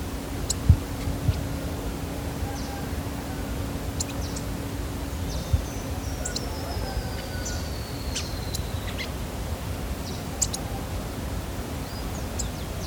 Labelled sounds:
Grey-crested Finch (Lophospingus griseocristatus)
- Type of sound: call